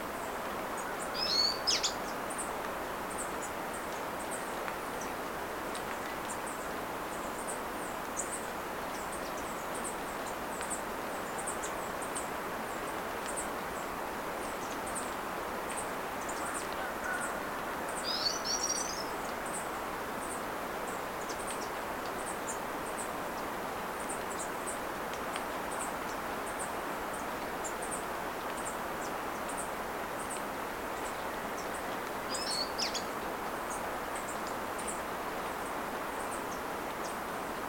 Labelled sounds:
White-banded Tyrannulet (Mecocerculus stictopterus)
- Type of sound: call, song
- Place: Finca La Judea, Vereda Pedregales Alto, Génova, Quindio, Colombia
- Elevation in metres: 3300
- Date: 2009-04-11 11:15
- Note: OHM060A. 1044. Un individuo en borde de bosque en bandada mixta. 20m del mic